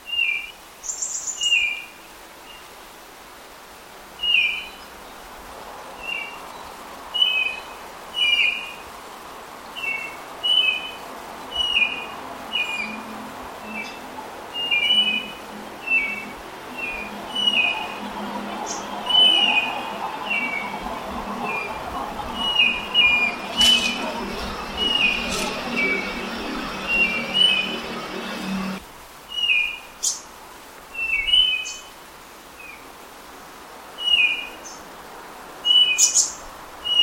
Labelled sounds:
Silver-breasted Broadbill (Serilophus lunatus)
- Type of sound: call